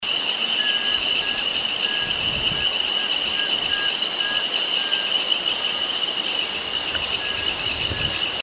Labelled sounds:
Blue-throated Brown Sunbird (Cyanomitra cyanolaema)
- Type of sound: song
- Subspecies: magnirostrata
- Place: Kakum National Park, Ghana
- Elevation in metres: 200
- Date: 2010-03-03
- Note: Singing from the canopy and recorded from the walkway